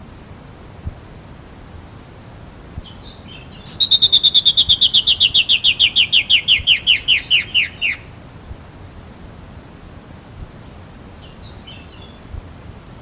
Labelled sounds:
White-bellied Antbird (Myrmeciza longipes)
- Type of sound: pair singing